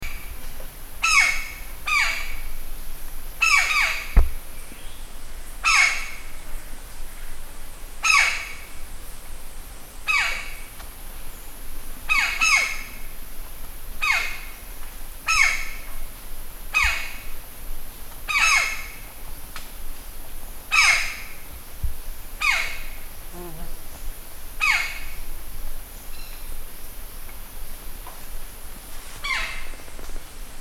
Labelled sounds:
White-bellied Woodpecker (Dryocopus javensis)
- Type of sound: call
- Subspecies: feddeni
- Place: Seima Biodiversity Conservation Area - trails behind HQ, Cambodia
- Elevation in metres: 120
- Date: 2012-03-17 11:05